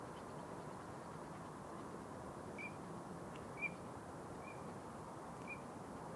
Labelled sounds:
Eurasian Teal (Anas crecca)
- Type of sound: nocturnal flight call
- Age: adult
- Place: Arrondissement Brugge (near Brugge), West-Vlaanderen, Vlaams Gewest, Belgium
- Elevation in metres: 10
- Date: 2024-04-13 02:00
- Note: Teal